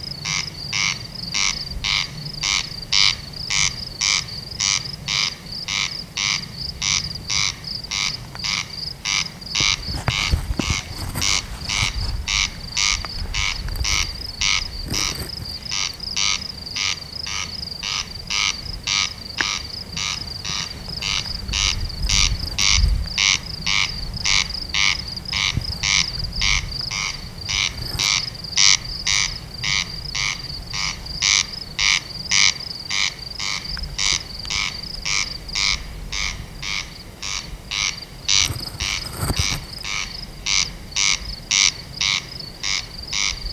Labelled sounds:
Corn Crake (Crex crex)
- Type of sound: song